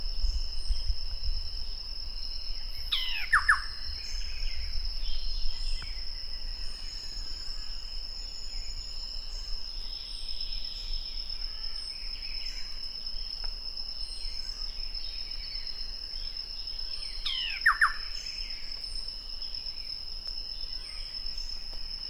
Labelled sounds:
Moustached Wren (Pheugopedius genibarbis)
- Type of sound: call
- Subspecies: genibarbis
- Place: Serra do Urubu, Pernambuco, Brazil
- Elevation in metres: 550
- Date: 2016-05-18 05:10